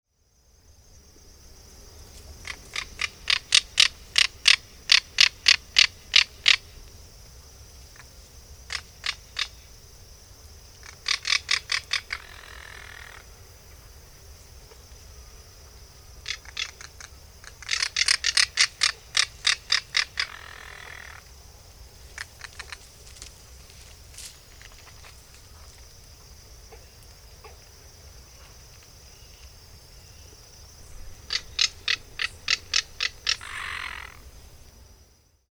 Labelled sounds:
Crested Caracara (Caracara plancus)
- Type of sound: call, song
- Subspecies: plancus
- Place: Queimados, Rio de Janeiro, Brazil
- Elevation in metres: 60
- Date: 2020-08-27 09:07